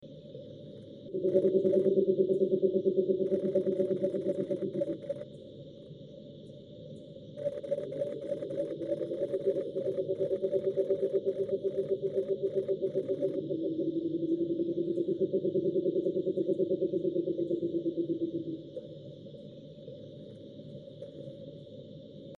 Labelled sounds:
Usambara Eagle-Owl (Bubo vosseleri)
- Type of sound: song
- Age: adult
- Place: Amani nature reserve, East Usambara, Tanga, Tanzania
- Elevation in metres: 900
- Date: 2022-11-16 23:16
- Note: Bird singing on top of a tree near the road while another one was heard responding in the woods.Audacity used to reduce the noise of the camera shutter